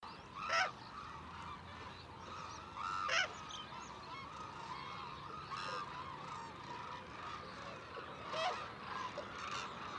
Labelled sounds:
White-naped Crane (Antigone vipio)
- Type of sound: call, flight call
- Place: Izumi-shi, Kagoshima-ken, Japan
- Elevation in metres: 0
- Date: 2015-01-25 11:30